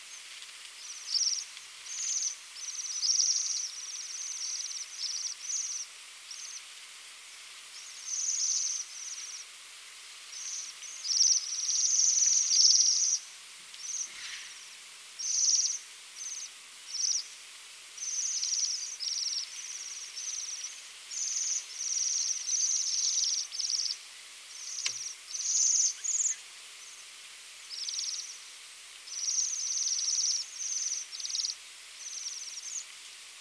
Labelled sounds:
Bohemian Waxwing (Bombycilla garrulus)
- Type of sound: song
- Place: Straumsbukta SNI, Norway
- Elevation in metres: 35
- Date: 2012-10-18 17:00
- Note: In rowen-tree